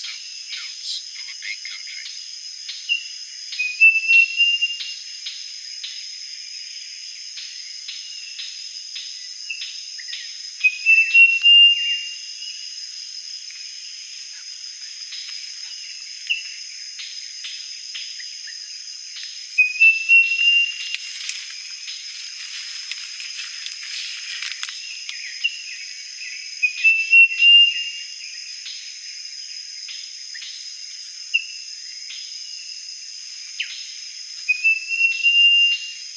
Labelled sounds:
Scaly-breasted Illadopsis (Illadopsis albipectus)
- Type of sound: song